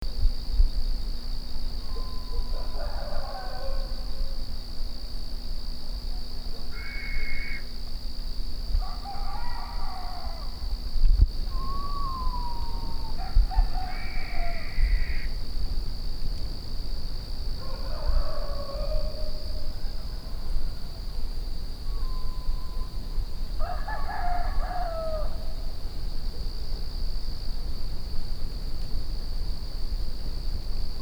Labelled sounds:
American Barn Owl (Tyto furcata)
- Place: Distrito Metropolitano de Quito, Pichincha, Parroquia Nanegalito, Nueva Granada, Hacienda Los Yumbos, Ecuador
- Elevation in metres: 1600
- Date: 2020-07-11 05:38